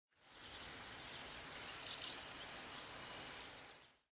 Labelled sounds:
Red-throated Pipit (Anthus cervinus)
- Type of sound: flight call
- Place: Berry Park, San Diego County, California, United States
- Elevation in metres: 20
- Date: 2018-01-07 14:21